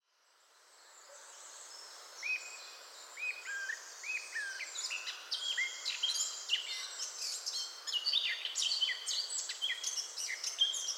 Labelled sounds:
Eurasian Blackcap (Sylvia atricapilla)
- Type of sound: song
- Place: Dunas de Basoñas, Porto do Son, Galicia, Spain
- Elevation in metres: 10
- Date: 2024-02-03 12:30